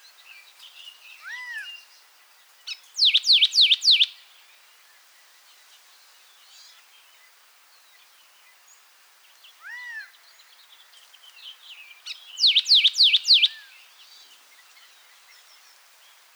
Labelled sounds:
Canyon Towhee (Melozone fusca)
- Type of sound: song